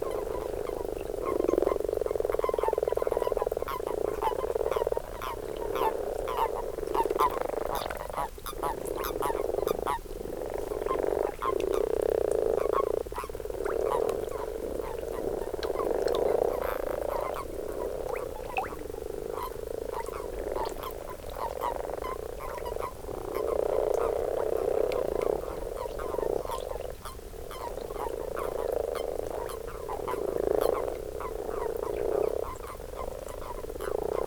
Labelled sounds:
Common Frog (Rana temporaria)
- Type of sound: advertisement call